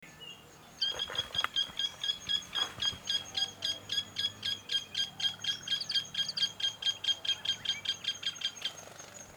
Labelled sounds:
Nubian Woodpecker (Campethera nubica)
- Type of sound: call
- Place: Gwassi Foothills West, Homa Bay County, Kenya
- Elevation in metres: 1400
- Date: 2020-03-05 09:00